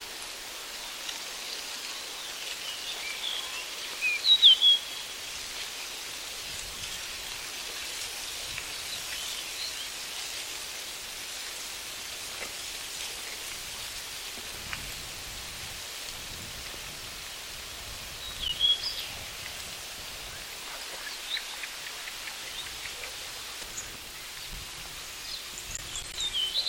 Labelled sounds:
Pied Bush Chat (Saxicola caprata)
- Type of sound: song
- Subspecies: fruticola
- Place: Pantar Island, near Bagang, Indonesia
- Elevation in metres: 80
- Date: 2014-10-09 15:00